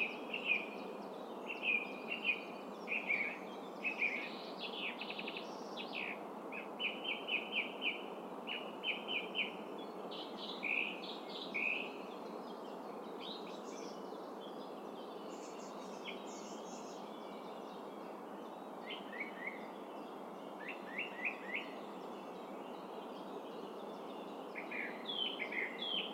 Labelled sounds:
Song Thrush (Turdus philomelos)
- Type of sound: song